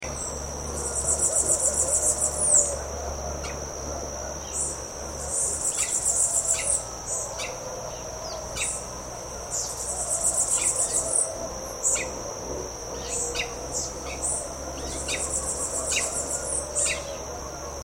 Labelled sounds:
Silver-throated Tanager (Tangara icterocephala)
- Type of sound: call
- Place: La Mesa, Cocle Province, Panama
- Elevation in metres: 900
- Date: 2009-02-09 10:00